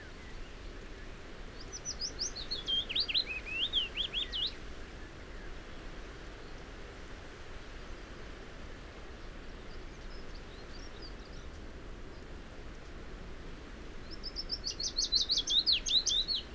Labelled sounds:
Willow Warbler (Phylloscopus trochilus)
- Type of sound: song
- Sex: male
- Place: Ryedale District (near West Lutton), North Yorkshire, England, United Kingdom
- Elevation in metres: 100
- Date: 2015-05-12 07:30
- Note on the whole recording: Willow warbler song ... not filtered ... parabolic ... recorded close to nest site ... windy